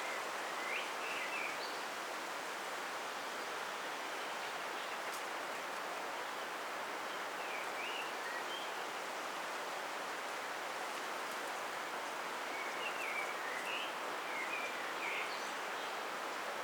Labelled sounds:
Common Chaffinch (Fringilla coelebs)
- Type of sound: song